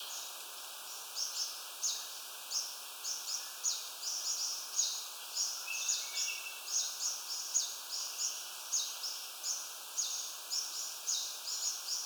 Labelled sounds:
White-tailed Crested Flycatcher (Elminia albonotata)
- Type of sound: call
- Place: Dibililo camp, Mafwemiro forest, Mpwapwa, Dodoma Region, Tanzania
- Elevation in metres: 1972
- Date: 2019-06-07 08:07